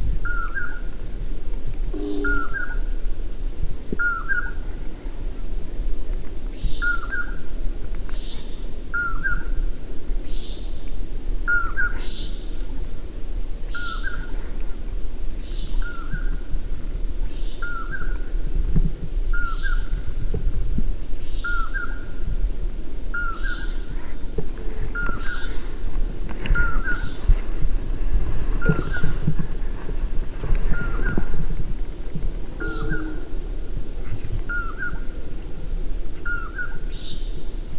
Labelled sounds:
Common Poorwill (Phalaenoptilus nuttallii)
- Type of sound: song